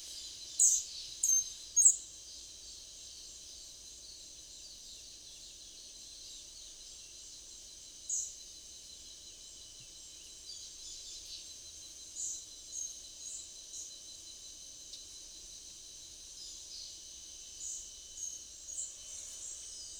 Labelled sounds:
Rufous-tailed Hummingbird (Amazilia tzacatl)
- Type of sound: song
- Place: UJAT Dacbiol, Villahermosa, Centro Municipality, Tabasco, Mexico
- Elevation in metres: 10
- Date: 2024-03-27 06:16